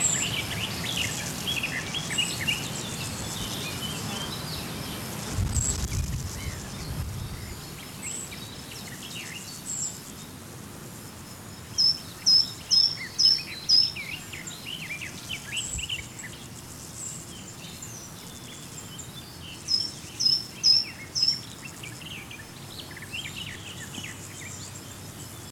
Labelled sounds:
Short-toed Treecreeper (Certhia brachydactyla)
- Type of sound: song (natural) and calls (after playback)